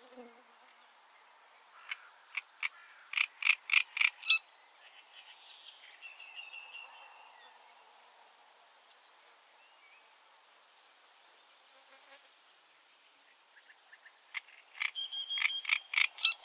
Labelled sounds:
Great Reed Warbler (Acrocephalus arundinaceus)
- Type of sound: song